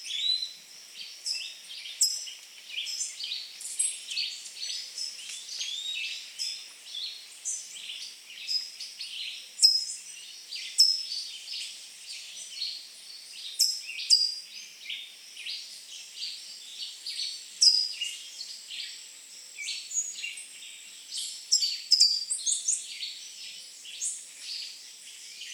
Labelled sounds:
Masked Crimson Tanager (Ramphocelus nigrogularis)
- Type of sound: call